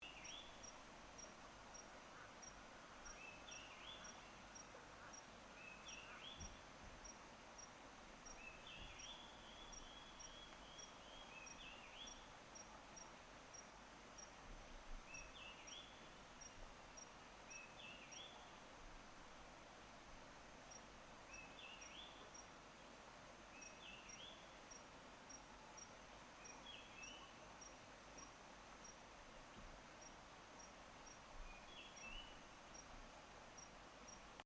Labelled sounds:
White-chested Babbler (Pellorneum rostratum)
- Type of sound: song
- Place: Tabin Wildlife Preserve, Lahad Datu, Sabah, Malaysia
- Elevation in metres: 280
- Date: 2014-04-24 05:30
- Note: Recording not altered. Song was from around the cabins in open forest